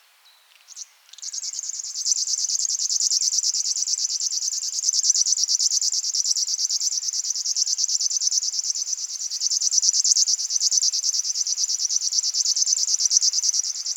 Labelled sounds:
River Warbler (Locustella fluviatilis)
- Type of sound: song
- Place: Landkreis Vorpommern-Greifswald (near Mesekenhagen), Mecklenburg-Vorpommern, Germany
- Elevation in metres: 10
- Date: 2021-05-22 09:50
- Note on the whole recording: Bird sat in the reed, about 30m away; bird is probably the same as in XC656457; Tascam DR-100 MKiii + 40 cm parabola; wav: 48 kHz 24 bit; 48s; mp3: 320 kbps; HP 1000Hz 24dB; 48s